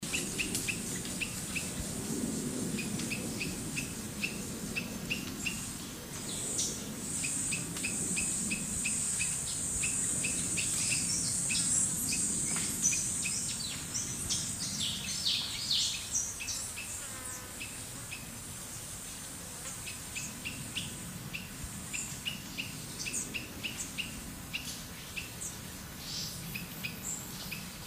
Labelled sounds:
Tropical Pewee (Contopus cinereus)
- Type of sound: song
- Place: Reserva Ecológica de Guapiaçu, RJ, Brazil
- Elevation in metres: 120
- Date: 2008-08-26 08:00